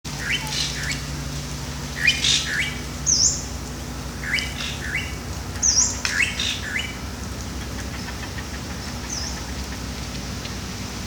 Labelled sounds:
Greater Racket-tailed Drongo (Dicrurus paradiseus)
- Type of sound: song
- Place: Tambon Sai Ma, Amphoe Mueang Nonthaburi, Chang Wat Nonthaburi, Thailand
- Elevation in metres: 10
- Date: 2017-12-24 11:00
- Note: 3 birds hopping around leisurely,only one decided to be a bit vocal